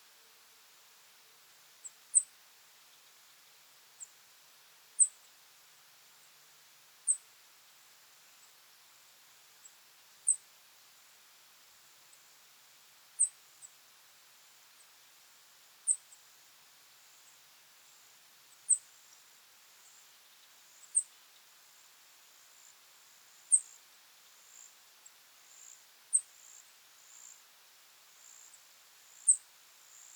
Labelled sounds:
Bachman's Sparrow (Peucaea aestivalis)
- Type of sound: call